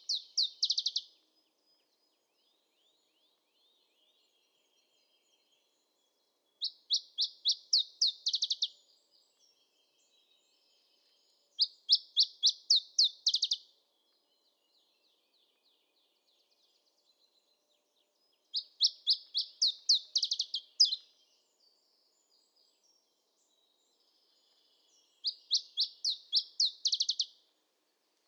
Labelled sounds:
Iberian Chiffchaff (Phylloscopus ibericus)
- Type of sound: song